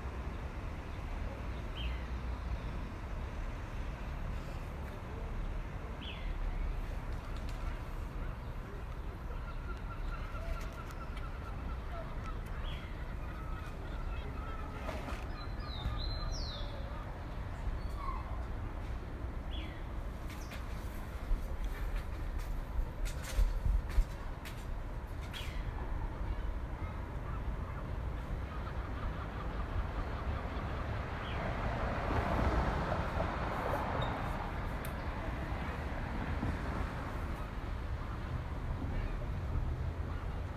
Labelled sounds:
Chilean Elaenia (Elaenia chilensis)